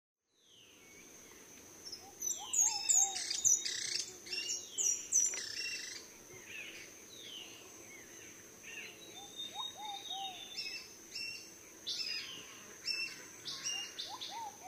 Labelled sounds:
Speckled Spinetail (Cranioleuca gutturata)